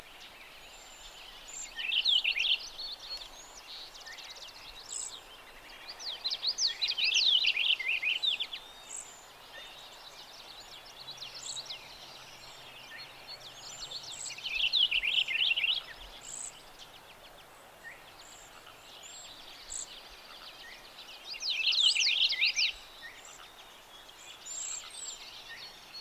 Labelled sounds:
Purple Finch (Haemorhous purpureus)
- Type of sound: song
- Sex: male
- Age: adult
- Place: Quilcene, Jefferson County, Washington, United States
- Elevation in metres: 20
- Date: 2020-06-28 08:03
- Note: Habitat open wetland valley predominantly cattail, thistle and willow. Bird perched atop a 40 ft tall standing dead cedar tree in a beaver pond in the middle of the valley. At the second vocalization in this recording, it overlaps with a common yellowthroat song thats very nearby who starts its song just a bit before the purple finch, so it sort of distorts/confuses the sound of the purple finches song